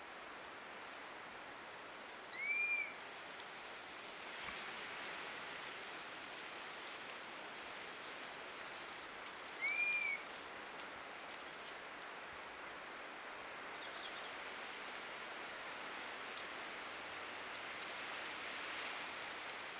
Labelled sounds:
Painted Whitestart (Myioborus pictus)
- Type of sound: song